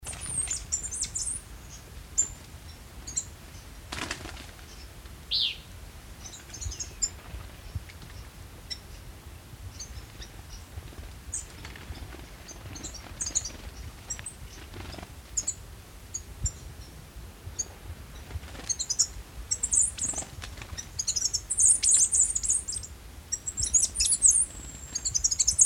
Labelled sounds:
Blue-capped Tanager (Sporathraupis cyanocephala)
- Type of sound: call, song
- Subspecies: margaritae
- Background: Elaenia frantzii (call), Pionus sordidus (call)
- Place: Magdalena: San Lorenzo ridge, Sierra Nevada de Santa Marta, Colombia
- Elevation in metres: 2220
- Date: 2007-02-07 07:00
- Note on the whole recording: Humid forest. Krabbe (2008) cut 1. Tape reference: A 435-464